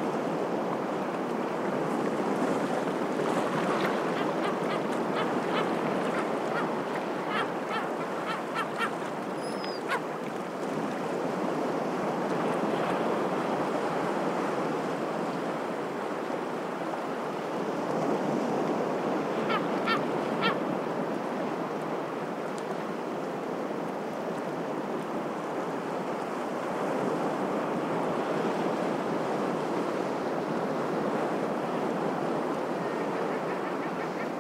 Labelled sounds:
Heermann's Gull (Larus heermanni)
- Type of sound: call